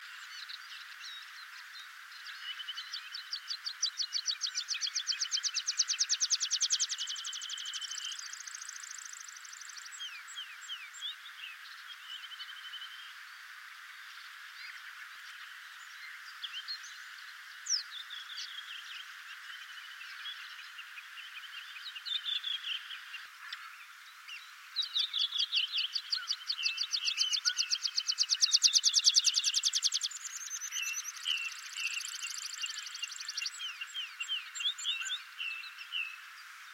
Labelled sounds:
Meadow Pipit (Anthus pratensis)
- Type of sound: song
- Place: Karlsøy, Troms, Norway
- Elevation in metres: 15
- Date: 2016-05-06 18:00